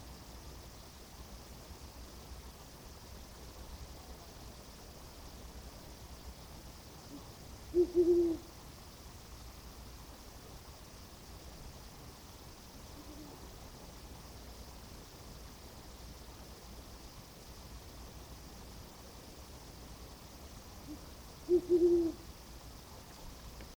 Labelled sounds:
Brown Wood Owl (Strix leptogrammica)
- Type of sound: call